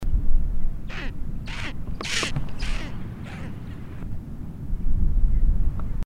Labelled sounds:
Chilean Skua (Stercorarius chilensis)
- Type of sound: wing display on ground
- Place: Argentina Isla Pinguino, Puerto Deseado, Santa Cruz, Argentina
- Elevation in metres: 4
- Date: 2010-12-05 11:00